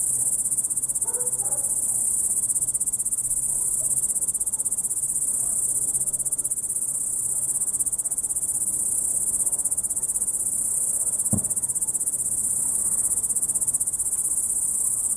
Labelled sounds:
Upland Green Bush-cricket (Tettigonia cantans)
- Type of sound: calling song